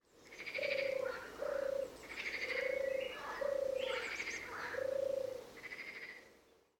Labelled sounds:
European Turtle Dove (Streptopelia turtur)
- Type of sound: song
- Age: adult
- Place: Arrondissement des Sables-d'Olonne (near Jard-sur-Mer), Vendée, Pays de la Loire, France
- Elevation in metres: 0
- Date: 2023-04-26 17:02